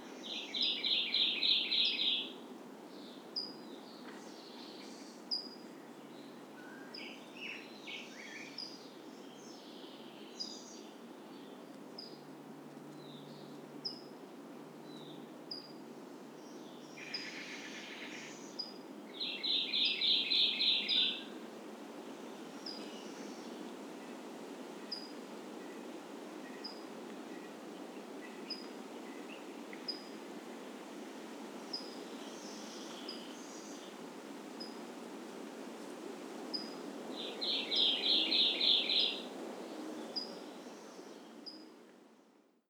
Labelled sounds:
Kentucky Warbler (Geothlypis formosa)
- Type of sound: song